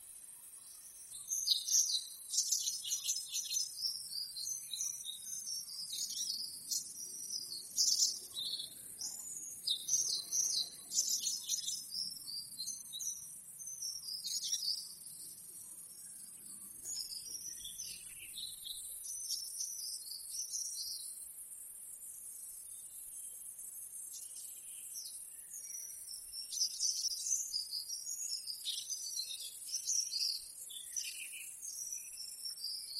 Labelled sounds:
Rufous-browed Flycatcher (Anthipes solitaris)
- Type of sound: call, song
- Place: Tapan Road, West Sumatra, Sumatra, Indonesia
- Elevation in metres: 1100
- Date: 2015-03-01 07:00